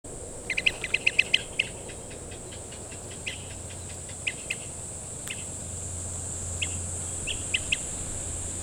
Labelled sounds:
Blue-tailed Bee-eater (Merops philippinus)
- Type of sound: call
- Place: Bali, Kabupaten Buleleng, Bali, Indonesia
- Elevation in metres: 30
- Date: 2013-10-25 07:00
- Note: call individual